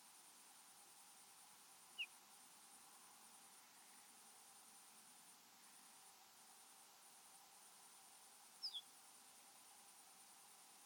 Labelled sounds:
Ortolan Bunting (Emberiza hortulana)
- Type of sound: nocturnal flight call
- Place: Panazol, Haute-Vienne, Nouvelle-Aquitaine, France
- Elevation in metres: 300
- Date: 2023-09-04 01:00